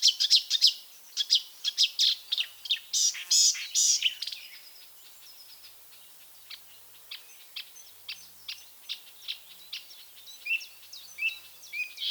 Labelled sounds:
Marsh Warbler (Acrocephalus palustris)